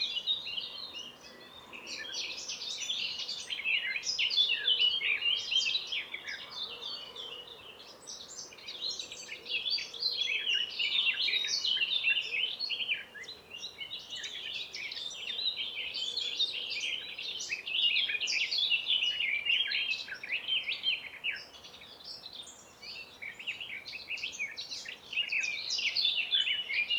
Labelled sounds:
Garden Warbler (Sylvia borin)
- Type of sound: song